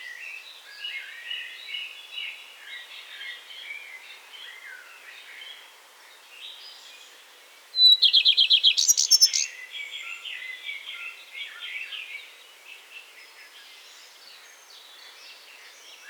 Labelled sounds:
Common Redstart (Phoenicurus phoenicurus)
- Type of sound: song